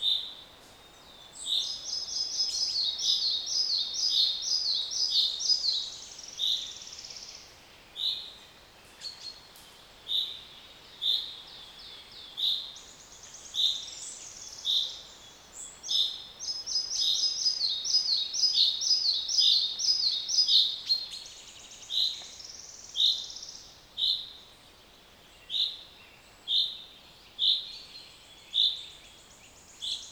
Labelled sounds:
Red-breasted Flycatcher (Ficedula parva)
- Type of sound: song